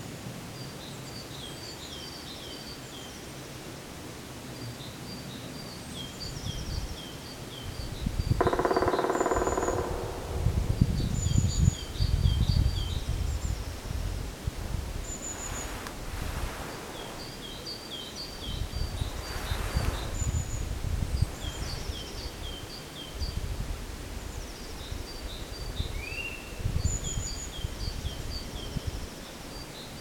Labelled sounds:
Black Woodpecker (Dryocopus martius)